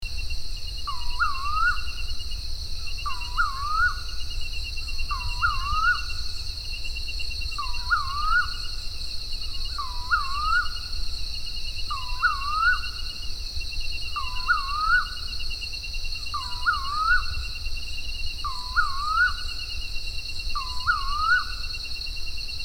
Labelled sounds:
Silky-tailed Nightjar (Antrostomus sericocaudatus)
- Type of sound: song
- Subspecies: sericocaudatus
- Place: Forestal Belga (Cruce Caballero), San Pedro, Misiones, Argentina
- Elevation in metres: 420
- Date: 2019-10-10 10:00
- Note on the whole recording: BLL513-37 "AVES ARGENTINAS/AOP Inventario Fauna"